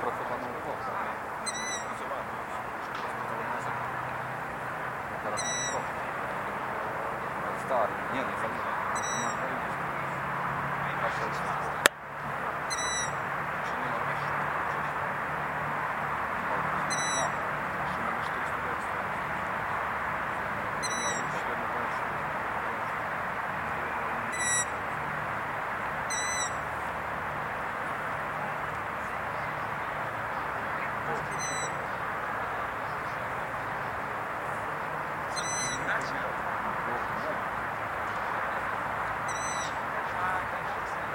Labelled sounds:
Long-eared Owl (Asio otus)
- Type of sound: call